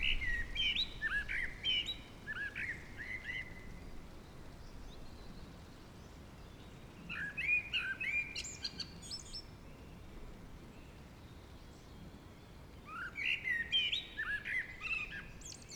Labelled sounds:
Common Blackbird (Turdus merula)
- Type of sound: song